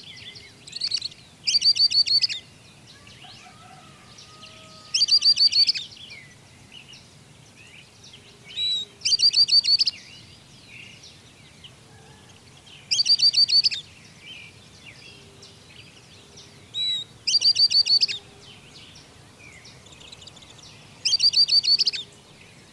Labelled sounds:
Southern Beardless Tyrannulet (Camptostoma obsoletum)
- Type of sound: dawn song